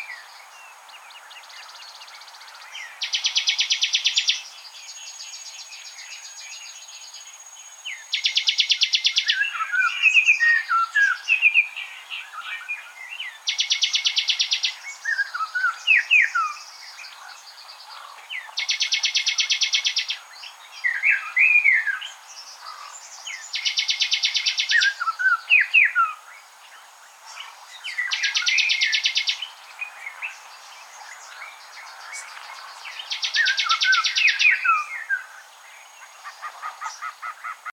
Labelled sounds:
Rwenzori Hill Babbler (Sylvia atriceps)
- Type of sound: song